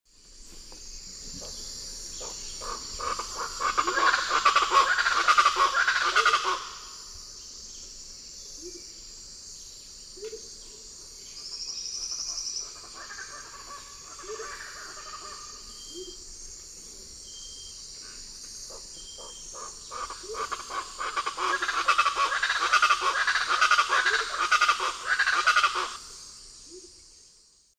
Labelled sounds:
Speckled Chachalaca (Ortalis guttata)
- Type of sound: calls
- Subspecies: guttata
- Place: Zamora-Chinchipe: Between Zumba and El Chorro, Ecuador
- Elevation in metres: 670